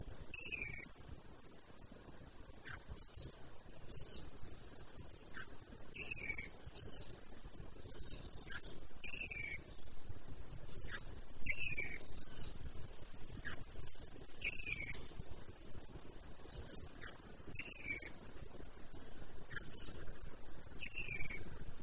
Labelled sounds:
Rufous-backed Thrush (Turdus rufopalliatus)
- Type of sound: alarm call
- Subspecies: rufopalliatus
- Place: Las Jarretaderas, Bahía de Banderas, Nayarit, Mexico
- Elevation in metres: 10
- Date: 2017-06-18 19:00